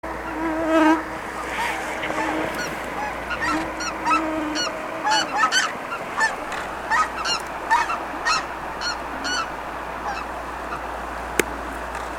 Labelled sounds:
Lesser White-fronted Goose (Anser erythropus)
- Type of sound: flight call
- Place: Momskiy Natsional'nyy Ulus, Sakha Republic, Russian Federation
- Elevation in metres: 460
- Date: 2021-06-11 19:00